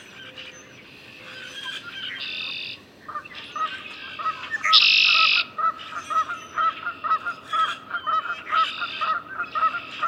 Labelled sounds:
Red-winged Blackbird (Agelaius phoeniceus)
- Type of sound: call
- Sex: male
- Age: adult
- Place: Beaver Brook Great Meadow, Hollis, Hillsborough County, New Hampshire, United States
- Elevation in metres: 60
- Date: 2021-03-20 08:30